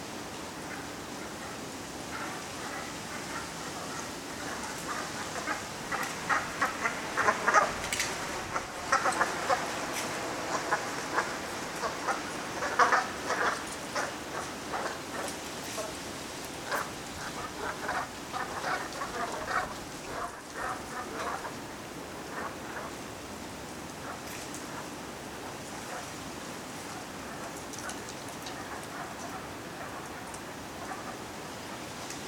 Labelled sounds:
Brant Goose (Branta bernicla)
- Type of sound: nocturnal flight call
- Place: Dunkerque, Nord, Hauts-de-France, France
- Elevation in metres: 10
- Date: 2020-10-12 04:34